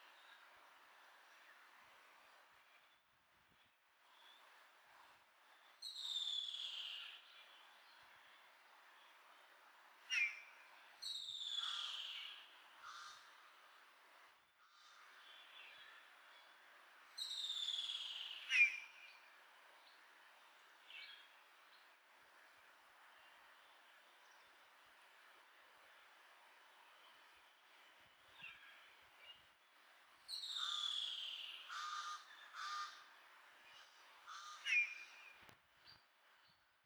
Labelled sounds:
Splendid Starling (Lamprotornis splendidus)
- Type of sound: call